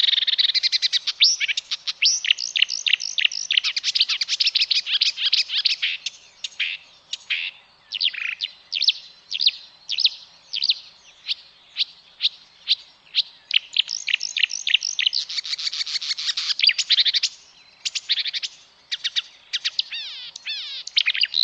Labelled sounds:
Marsh Warbler (Acrocephalus palustris)
- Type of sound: song